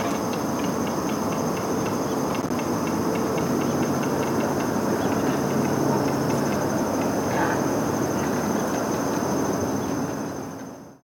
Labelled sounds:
Double-crested Cormorant (Nannopterum auritum)
- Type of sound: call